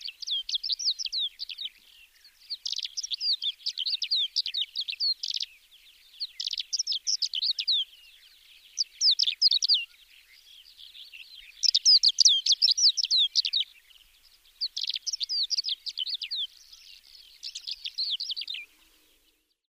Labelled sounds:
Greater Short-toed Lark (Calandrella brachydactyla)
- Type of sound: song